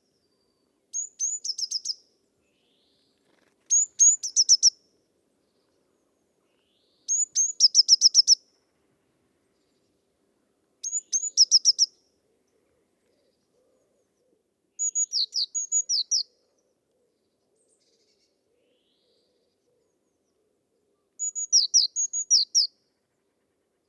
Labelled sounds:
Eurasian Blue Tit (Cyanistes caeruleus)
- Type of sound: song